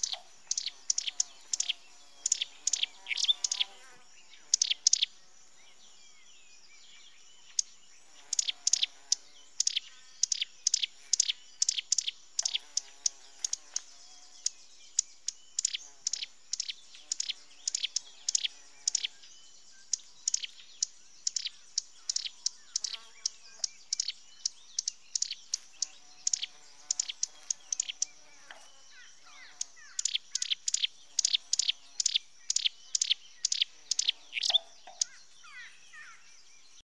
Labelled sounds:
Neddicky (Cisticola fulvicapilla)
- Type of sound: call